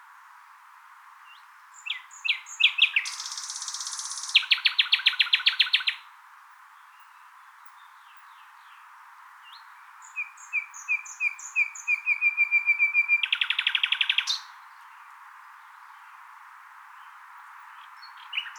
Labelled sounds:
Common Nightingale (Luscinia megarhynchos)
- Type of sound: song